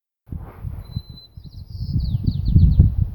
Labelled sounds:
White-crowned Sparrow (Zonotrichia leucophrys)
- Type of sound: song
- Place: Astoria, Clatsop County, Oregon, United States
- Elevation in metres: 100
- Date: 2016-05-12 12:00